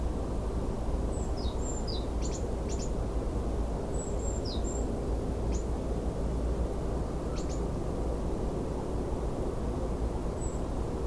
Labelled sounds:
Great Tit (Parus major)
- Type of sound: call
- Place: Buren, Buren, Gelderland, Netherlands
- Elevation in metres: 10
- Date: 2020-08-05 06:25
- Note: De opname is niet aangepast. Biotoop is fruitboomgaard in omgeving van stroomgebied riviertje